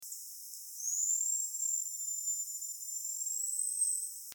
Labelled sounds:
Golden-breasted Fruiteater (Pipreola aureopectus)
- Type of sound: song
- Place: Paso de Choroni, Aragua, Venezuela
- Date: 2006-12-24 09:40